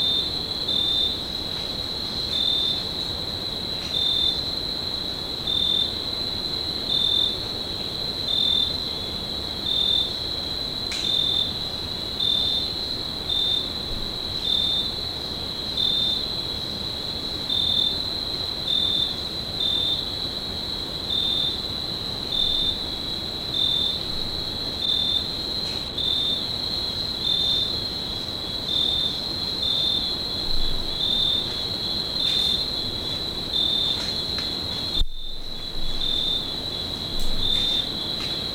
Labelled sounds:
Wattled Guan (Aburria aburri)
- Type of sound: song